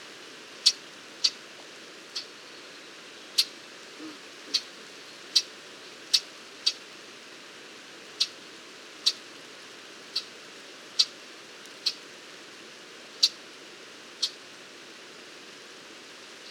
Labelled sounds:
Red-winged Blackbird (Agelaius phoeniceus)
- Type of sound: call
- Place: Iona Beach Regional Park, British Columbia, Canada
- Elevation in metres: 10
- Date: 2019-05-24 07:30